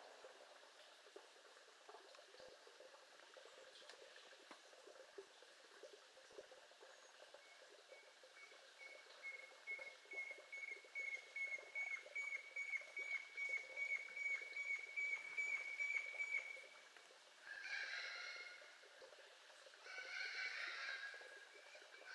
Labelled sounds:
Eared Quetzal (Euptilotis neoxenus)
- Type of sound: song